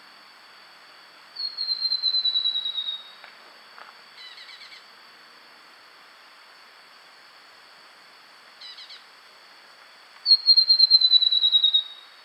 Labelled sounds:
Grey-throated Babbler (Stachyris nigriceps)